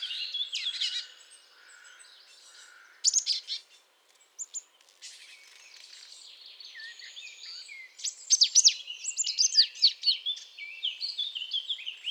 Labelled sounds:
Marsh Tit (Poecile palustris)